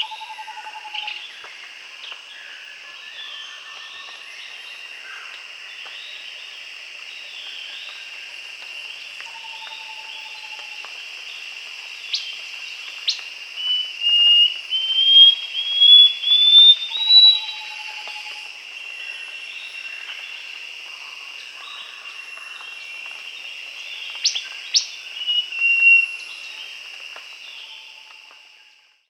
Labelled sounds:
Scaly-crowned Babbler (Malacopteron cinereum)
- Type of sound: call